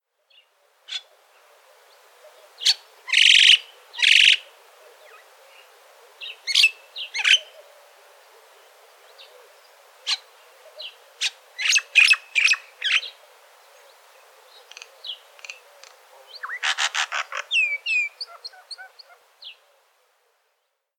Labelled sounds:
Common Myna (Acridotheres tristis)
- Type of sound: call
- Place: City of Matlosana (near Orkney), Southern DC, North West, South Africa
- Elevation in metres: 1300
- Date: 2020-03-08 14:00